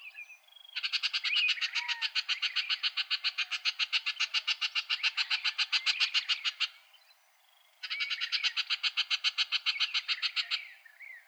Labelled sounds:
Bullock's Oriole (Icterus bullockii)
- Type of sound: song